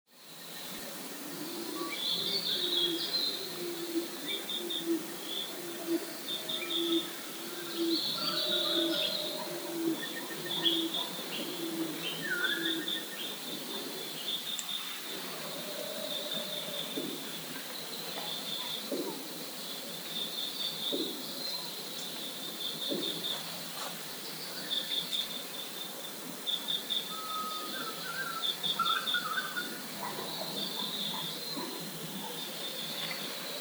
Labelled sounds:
Afep Pigeon (Columba unicincta)
- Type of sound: song
- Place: Kanyanchu, Kibale Forest, Uganda
- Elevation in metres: 1400
- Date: 2015-03-05 07:15